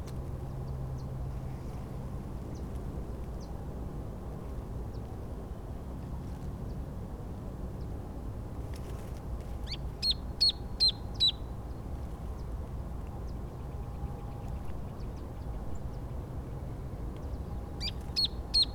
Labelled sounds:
Freckle-breasted Thornbird (Phacellodomus striaticollis)
- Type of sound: song